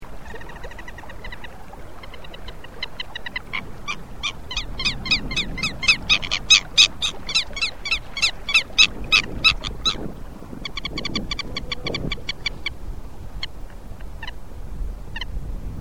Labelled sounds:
Andean Lapwing (Vanellus resplendens)
- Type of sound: alarm call
- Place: La Cumbre, near La Paz, La Paz, Bolivia
- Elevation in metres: 4650
- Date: 1994-01-03 12:00
- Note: Two birds.On the cushion bog south of the pass